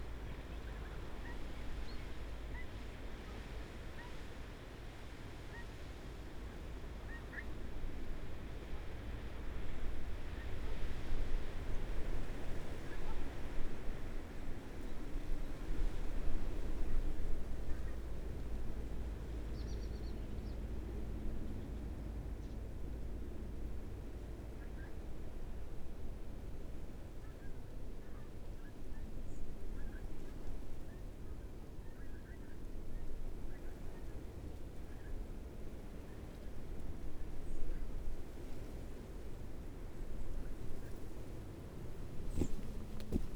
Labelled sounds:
Pink-footed Goose (Anser brachyrhynchus)
- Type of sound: call, flight call
- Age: adult
- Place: Ryedale District (near West Lutton), North Yorkshire, England, United Kingdom
- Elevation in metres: 100
- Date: 2021-11-07 07:30
- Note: Pink-footed geese call ... not edited ... background noise